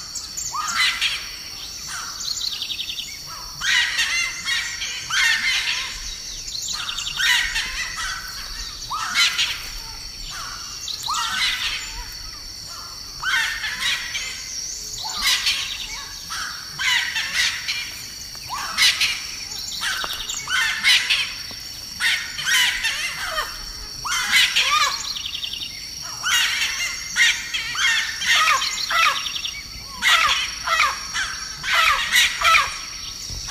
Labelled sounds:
Giant Wood Rail (Aramides ypecaha)